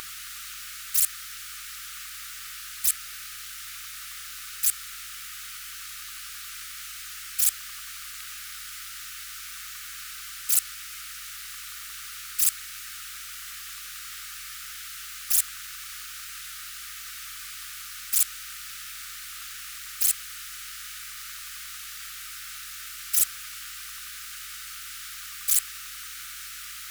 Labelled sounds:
Maquis Bush-cricket (Rhacocleis silvestrii)
- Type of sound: calling song
- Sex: male
- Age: adult
- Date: 2005-10-12
- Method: studio recording
- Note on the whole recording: original filename: PTSI0507.wav, 1 kHz Hochpass